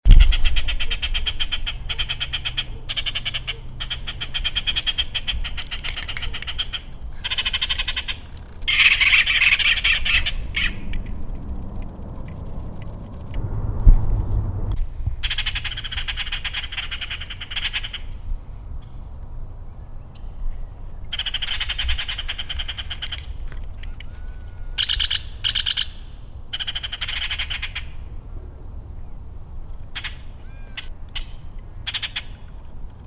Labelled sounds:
Yucatan Jay (Cyanocorax yucatanicus)
- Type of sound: Chatter
- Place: Puerto Mororelos, Mexico
- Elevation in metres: 0
- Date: 2005-12-23 07:30
- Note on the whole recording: A bunch of fledglings and adults were chattering due to presence of a Laughing Falcon and then they continued. In the background there is Christmas song going on